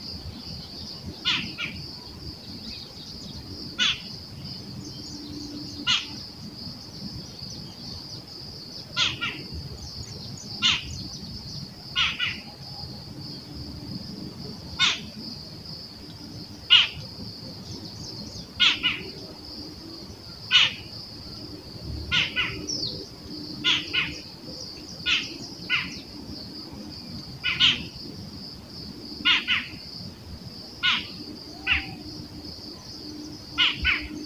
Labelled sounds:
Jungle Babbler (Argya striata)
- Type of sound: call